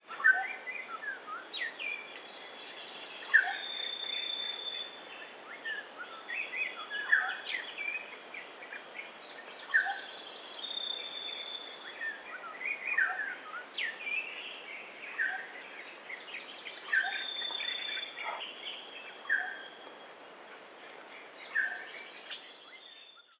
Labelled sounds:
Mountain Oriole (Oriolus percivali)
- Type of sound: song
- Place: Kibira Forest NP (Teza), Burundi
- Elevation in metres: 2200
- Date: 2019-07-14 08:30